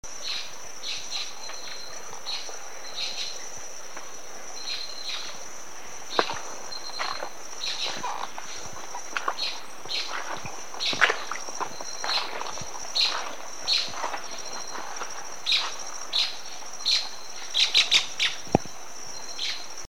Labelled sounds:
Stub-tailed Antbird (Sipia berlepschi)
- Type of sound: call
- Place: El Diviso, Narino, Colombia
- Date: 1997-10-16 00:00
- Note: score for series of calls